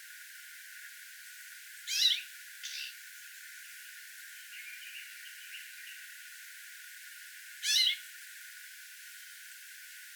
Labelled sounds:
Common Rosefinch (Carpodacus erythrinus)
- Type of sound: alarm call